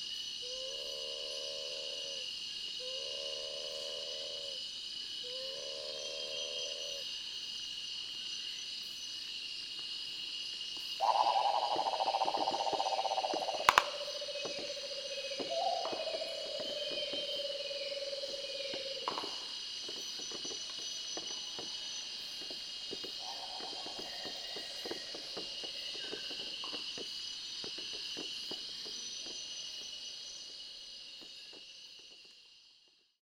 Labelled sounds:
Marbled Frogmouth (Podargus ocellatus)